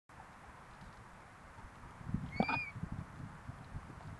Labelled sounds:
European Golden Plover (Pluvialis apricaria)
- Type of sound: flight call
- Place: Dahme-Spreewald (near Heidesee), Brandenburg, Germany
- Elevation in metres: 30
- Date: 2018-11-09 14:21